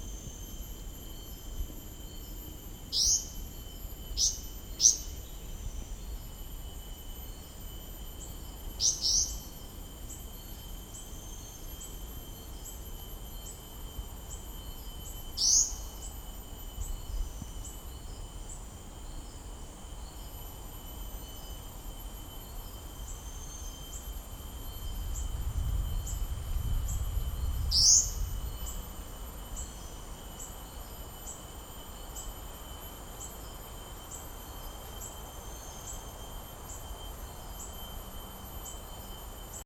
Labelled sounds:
Scarlet-breasted Flowerpecker (Prionochilus thoracicus)
- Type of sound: call